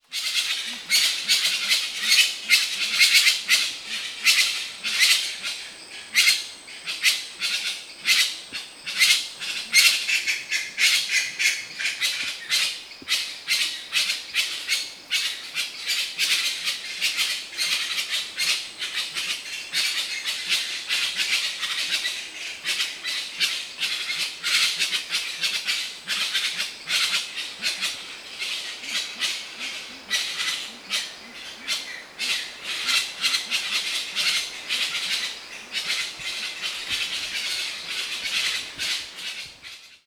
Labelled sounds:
Grey-winged Trumpeter (Psophia crepitans)
- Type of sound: alarm call
- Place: Kourou, piste de la Montagne Plomb, French Guiana
- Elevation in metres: 10
- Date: 2020-01-13 15:00